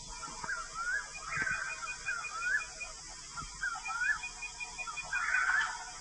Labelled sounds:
Silky-tailed Nightjar (Antrostomus sericocaudatus)
- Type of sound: song
- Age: adult
- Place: Colonia Nueva Gambach, Itapúa, Paraguay
- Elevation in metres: 180
- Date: 2001-10-03 19:00
- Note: Songs of a nightjar. Found in native forest and identified by its voice. Also a pauraque (curiango) in the cut